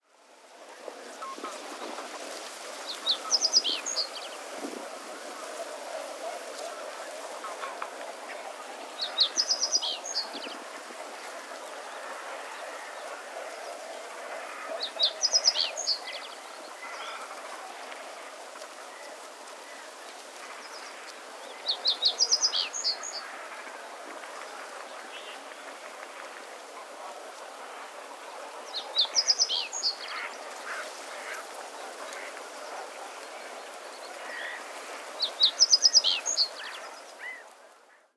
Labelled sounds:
Common Reed Bunting (Emberiza schoeniclus)
- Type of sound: song
- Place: Orjaku, Käina laht, Hiiumaa, Estonia
- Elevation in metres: 0
- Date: 2017-04-06 12:22